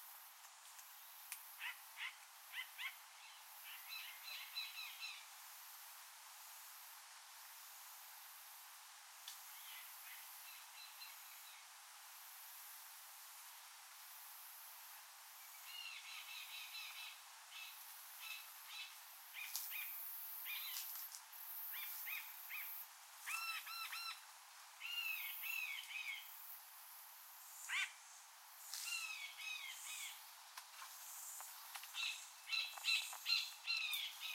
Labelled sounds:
Northern Mountain Cacique (Cacicus leucoramphus)